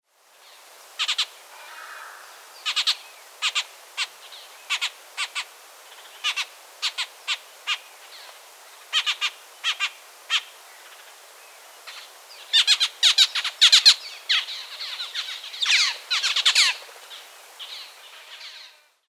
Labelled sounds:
Austral Blackbird (Curaeus curaeus)
- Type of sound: song
- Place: PN Lanin-Las Termas de Epulafquen, Neuquen, Argentina
- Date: 2002-01-24